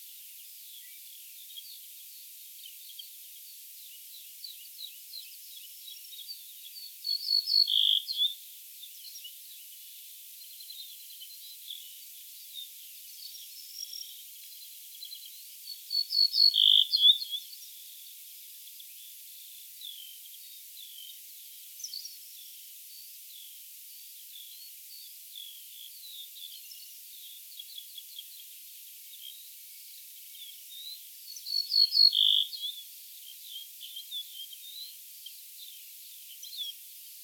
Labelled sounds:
Ortolan Bunting (Emberiza hortulana)
- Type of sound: song